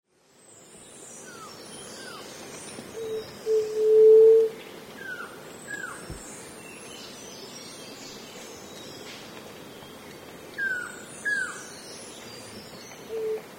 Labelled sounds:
White-tipped Dove (Leptotila verreauxi)
- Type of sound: song
- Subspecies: fulviventris
- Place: Paraiso Azul, Guatemala
- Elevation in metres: 1700
- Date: 2010-04-10 06:00
- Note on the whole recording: Pine-oak woodland. For once, this bird landed right in front of me! I rarely see them vocalize!